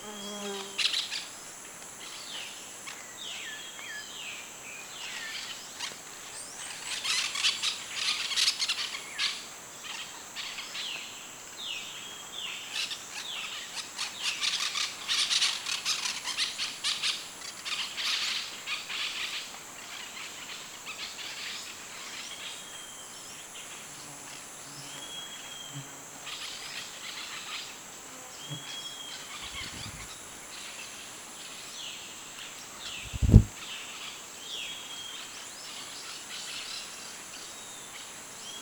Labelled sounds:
Brown-throated Parakeet (Eupsittula pertinax)
- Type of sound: song